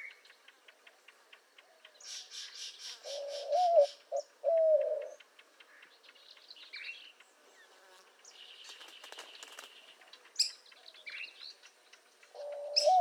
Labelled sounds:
White-winged Dove (Zenaida asiatica)
- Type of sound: song